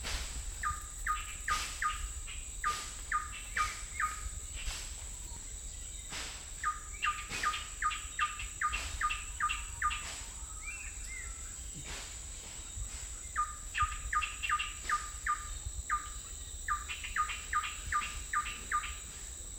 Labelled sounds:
Bold-striped Tit-Babbler (Mixornis bornensis)
- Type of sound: song
- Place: Lower Kinabatangan River, Sabah, Borneo, Malaysia
- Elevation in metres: 10
- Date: 2022-12-14 07:00